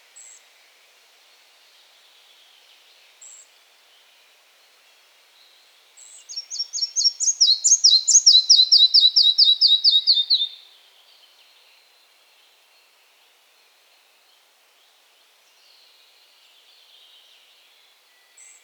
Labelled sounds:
Red-breasted Flycatcher (Ficedula parva)
- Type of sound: song